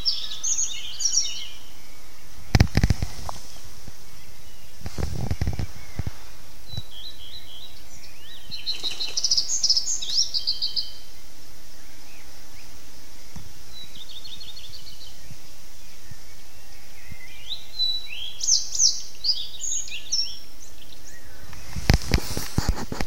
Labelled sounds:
Common Redstart (Phoenicurus phoenicurus)
- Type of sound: song